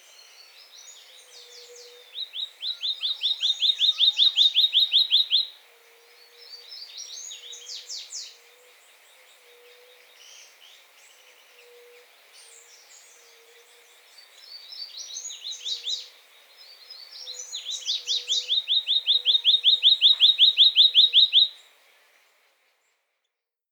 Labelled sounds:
Scrub Greenlet (Hylophilus flavipes)
- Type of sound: song